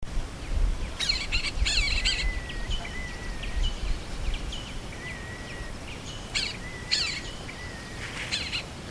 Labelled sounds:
Northern Pied Babbler (Turdoides hypoleuca)
- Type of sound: call
- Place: near Karatina, Kenya
- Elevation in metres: 2100
- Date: 2010-04-30